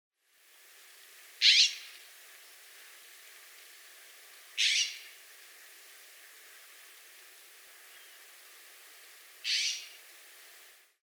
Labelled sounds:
California Scrub Jay (Aphelocoma californica)
- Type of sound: call
- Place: Pine Creek Rd off Sunrise Hwy, Cleveland National Forest. San Diego Co, California, United States
- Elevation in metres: 1600
- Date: 2012-10-30 11:08